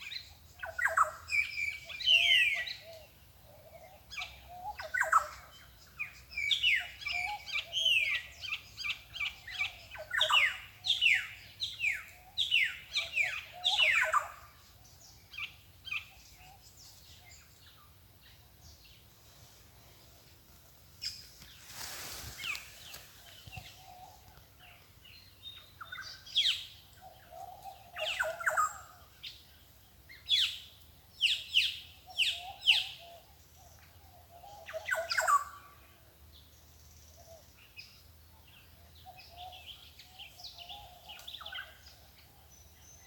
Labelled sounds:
Green Oriole (Oriolus flavocinctus)
- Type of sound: song